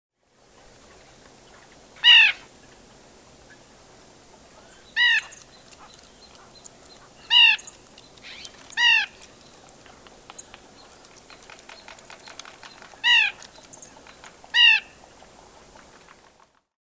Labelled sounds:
White-breasted Nuthatch (Sitta carolinensis)
- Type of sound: call
- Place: Mount Laguna, Agua Dulce Creek, San Diego County, California, United States
- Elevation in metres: 1700
- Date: 2018-11-18 06:56